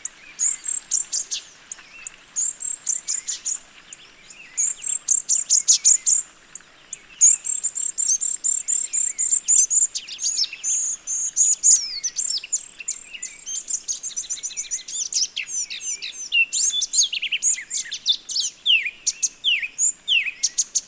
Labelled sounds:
Ochre-breasted Tanager (Chlorothraupis stolzmanni)
- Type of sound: dawn song